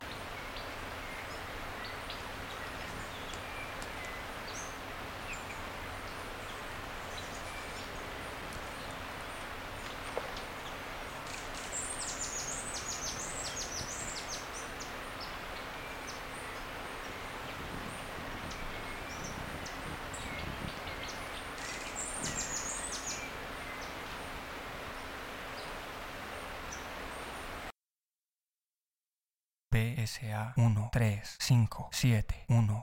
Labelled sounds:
Tyrian Metaltail (Metallura tyrianthina)
- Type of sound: song
- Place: La Colorada, Arcabuco, Boyacá, Colombia
- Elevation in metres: 2720